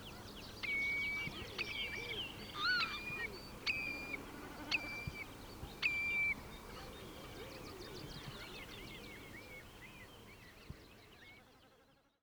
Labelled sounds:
Common Redshank (Tringa totanus)